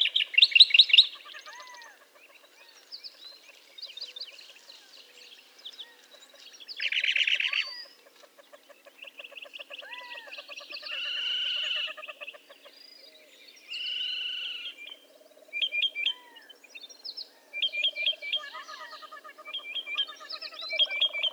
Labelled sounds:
Lesser Nighthawk (Chordeiles acutipennis)